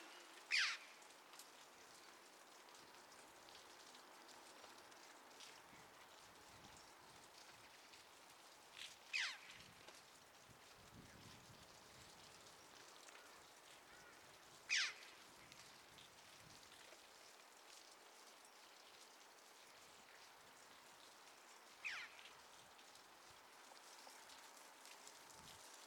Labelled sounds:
Red-billed Chough (Pyrrhocorax pyrrhocorax)
- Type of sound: call
- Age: adult
- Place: Camín Real de la Mesa, Asturias, Principado de Asturias, Spain
- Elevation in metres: 1700
- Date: 2020-08-16 19:30